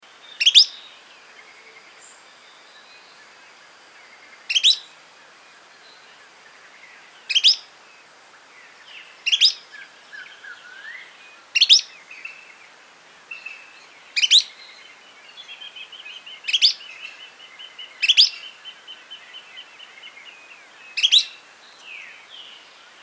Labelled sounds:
Tawny-crowned Pygmy Tyrant (Euscarthmus meloryphus)
- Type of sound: call
- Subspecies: fulviceps
- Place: Jorupe NR, Loja, Ecuador
- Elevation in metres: 650
- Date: 2018-03-26